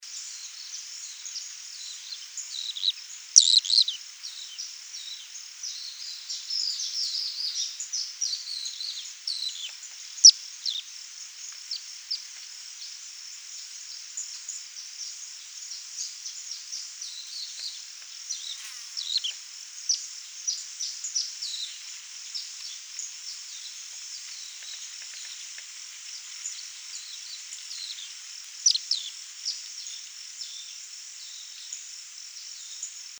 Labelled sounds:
Grey-rumped Swift (Chaetura cinereiventris)
- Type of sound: flight call
- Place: Serra do Mar State Park. Santa Virgínia, Brazil
- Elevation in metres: 900
- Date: 2001-08-27 09:11
- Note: two birds flying low above montane forest